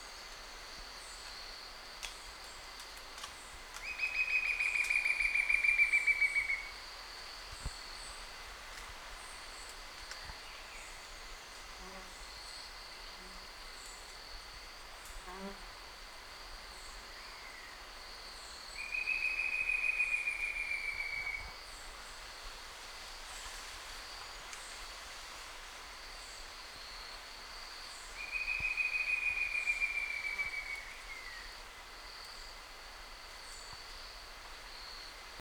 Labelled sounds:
East Amazonian Fire-eye (Pyriglena leuconota)
- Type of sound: song